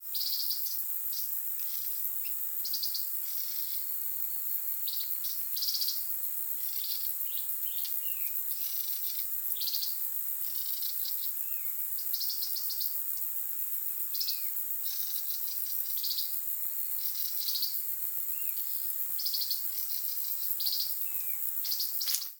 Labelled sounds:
Black-browed Fulvetta (Alcippe grotei)
- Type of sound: call
- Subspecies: grotei
- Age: adult
- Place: Bach Ma National Park, Vietnam
- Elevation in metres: 1000
- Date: 2022-06-03 13:30